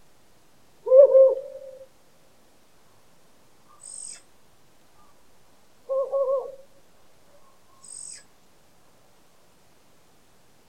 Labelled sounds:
Himalayan Owl (Strix nivicolum)